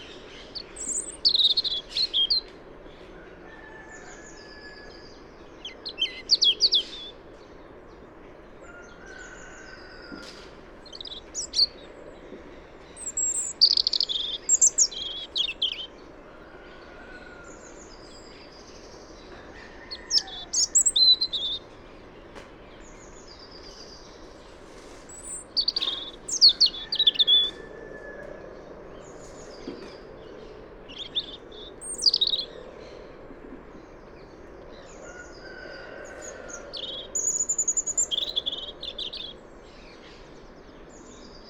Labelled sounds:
European Robin (Erithacus rubecula)
- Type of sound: song